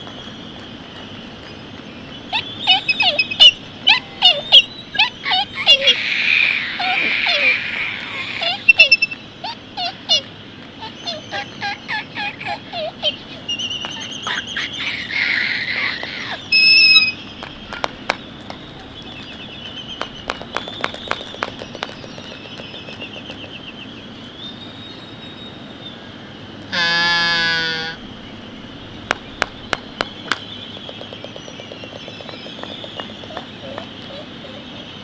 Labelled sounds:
Laysan Albatross (Phoebastria immutabilis)